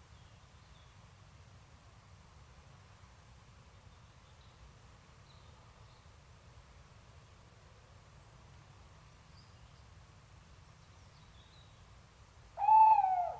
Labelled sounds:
Tawny Owl (Strix aluco)
- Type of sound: song